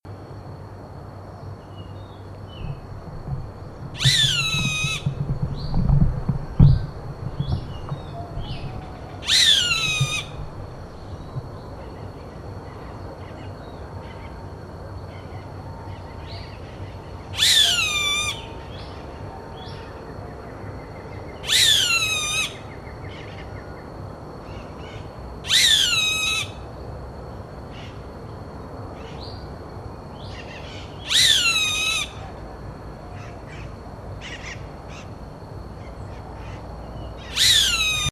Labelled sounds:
Roadside Hawk (Rupornis magnirostris)
- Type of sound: call
- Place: Santa Cruz de la Sierra, Provincia de Andrés Ibáñez, Santa Cruz, Bolivia
- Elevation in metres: 460
- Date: 2015-11-22 06:00
- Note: Ecological Park of Yvaga Guazu, native forest; perched, videotaped event